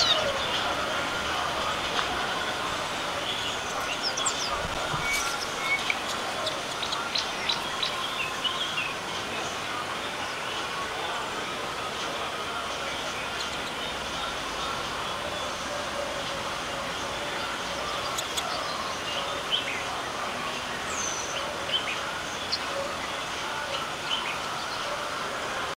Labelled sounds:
Reichenbach's Sunbird (Anabathmis reichenbachii)
- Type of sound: song